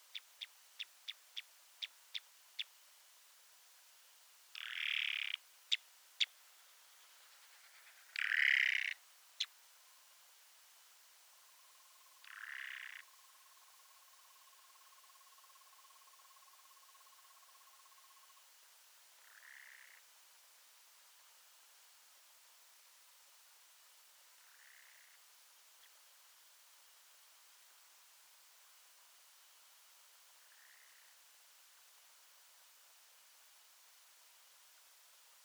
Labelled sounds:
Greater Sand Plover (Charadrius leschenaultii)
- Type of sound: nocturnal flight call
- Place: Sozak, South Kazakhstan Province, Kazakhstan
- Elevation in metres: 130
- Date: 2022-04-21 01:08